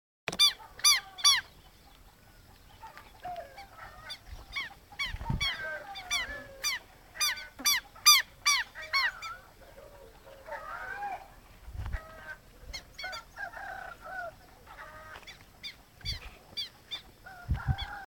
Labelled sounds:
Southern Lapwing (Vanellus chilensis)
- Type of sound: song
- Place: Serra Grande-Pão de Açúcar-alagoas-Brasil, Brazil
- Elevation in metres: 300
- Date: 2012-06-10 07:40
- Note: quero quero. Pé da serra